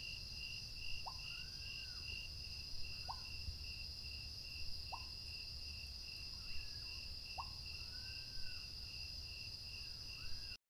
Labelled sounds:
Pauraque (Nyctidromus albicollis)
- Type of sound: call